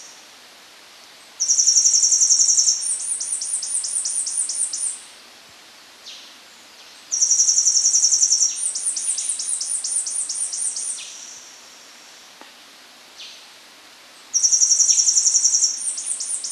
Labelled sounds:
Temminck's Seedeater (Sporophila falcirostris)
- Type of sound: song